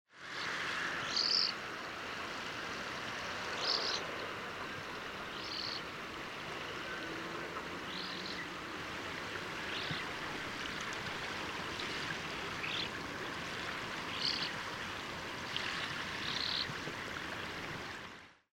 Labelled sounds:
Eurasian Spoonbill (Platalea leucorodia)
- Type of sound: call
- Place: Flauwerse Inlagen, Zeeland, Netherlands
- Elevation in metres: 0
- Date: 2020-07-16 21:45
- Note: Calls of two distant birds flying after feeding at the water edge